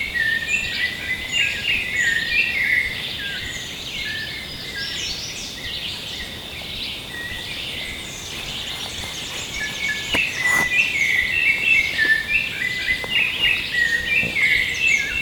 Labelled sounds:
Rufous-bellied Thrush (Turdus rufiventris)
- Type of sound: song